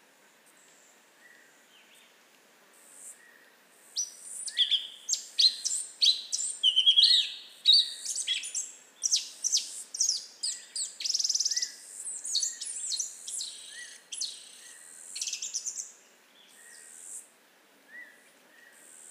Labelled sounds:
Yellow-legged Thrush (Turdus flavipes)
- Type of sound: song